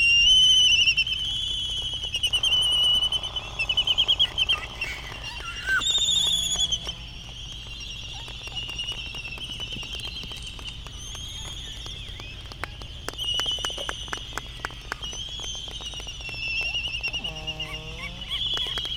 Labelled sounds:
Laysan Albatross (Phoebastria immutabilis)